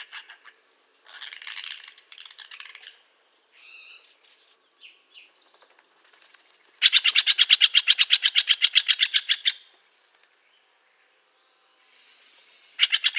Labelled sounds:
Steller's Jay (Cyanocitta stelleri)
- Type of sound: call